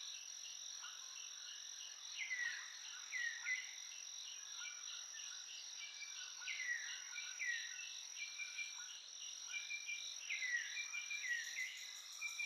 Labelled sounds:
African Emerald Cuckoo (Chrysococcyx cupreus)
- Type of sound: song